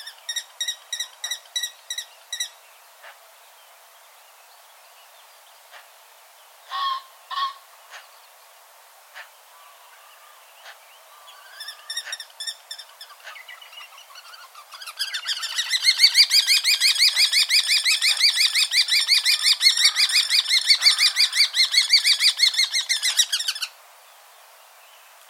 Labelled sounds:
Common Kestrel (Falco tinnunculus)